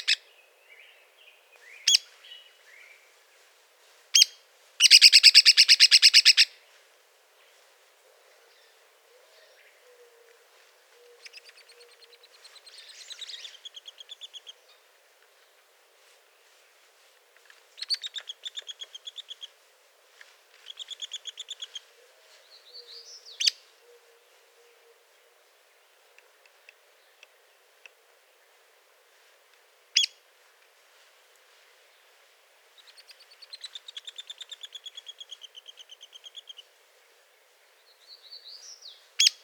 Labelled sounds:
Arizona Woodpecker (Leuconotopicus arizonae)
- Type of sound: begging call